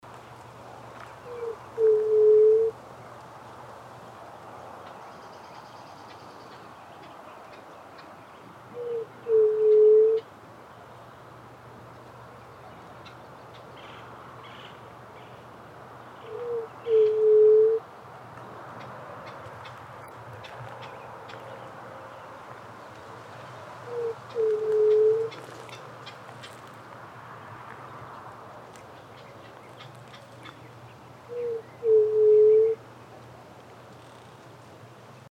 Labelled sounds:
White-tipped Dove (Leptotila verreauxi)
- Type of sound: song
- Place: Llano Estero Grande State Park, Weslaco, Hidalgo, Texas, United States
- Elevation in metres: 20
- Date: 2022-04-18 17:42
- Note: Recorded with Tentacle Track E 32bit float recorder and Sennheisser MKE400 Recording cleaned up using Steinberg Spectral Layers 9